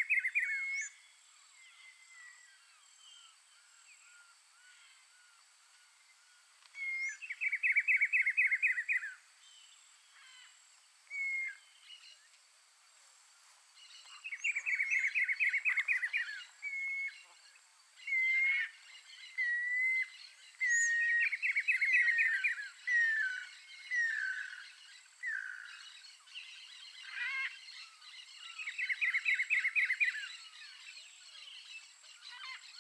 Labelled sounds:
Rufous-browed Peppershrike (Cyclarhis gujanensis)